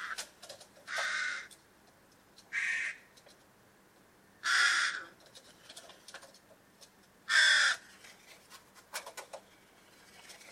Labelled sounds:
Hooded Crow (Corvus cornix)
- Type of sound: call